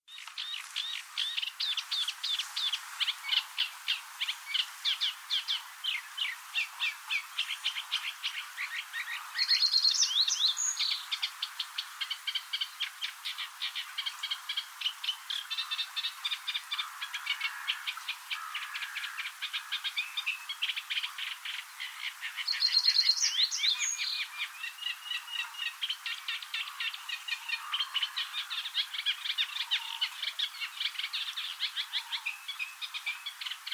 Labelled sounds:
Eurasian Reed Warbler (Acrocephalus scirpaceus)
- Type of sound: song
- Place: Vorarlberger Rheindelta, Austria
- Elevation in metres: 400
- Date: 2015-05-02 14:30